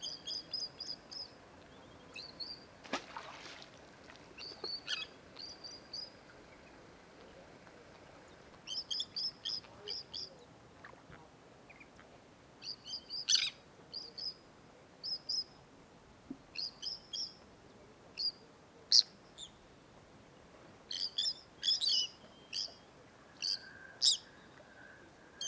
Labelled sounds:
Sandwich Tern (Thalasseus sandvicensis)